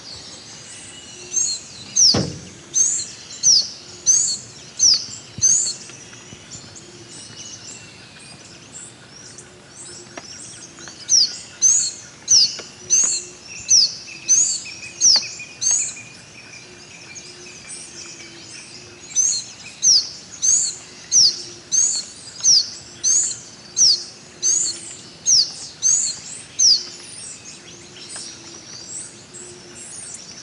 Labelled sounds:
Black-capped Hemispingus (Kleinothraupis atropileus)
- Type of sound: dawn song